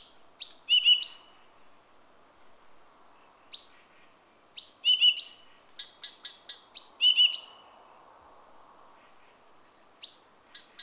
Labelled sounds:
Blyth's Reed Warbler (Acrocephalus dumetorum)